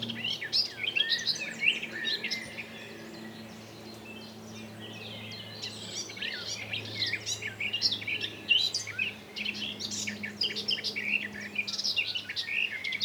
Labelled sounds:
Eurasian Blackcap (Sylvia atricapilla)
- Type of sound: song